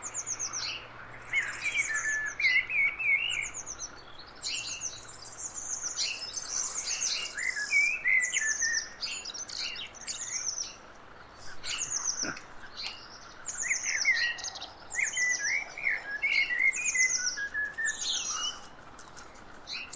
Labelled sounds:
Common Blackbird (Turdus merula)
- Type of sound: song